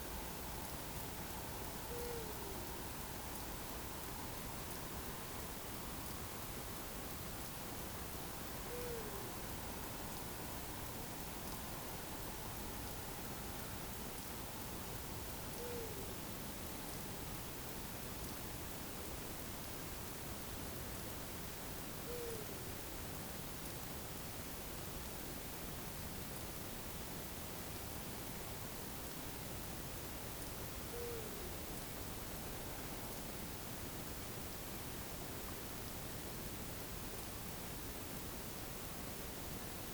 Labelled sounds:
Long-eared Owl (Asio otus)
- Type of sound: song